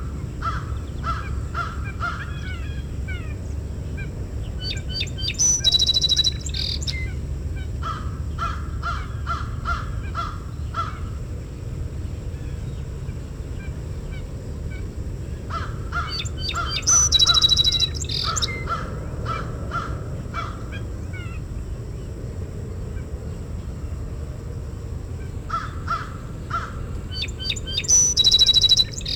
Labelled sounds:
Song Sparrow (Melospiza melodia)
- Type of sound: song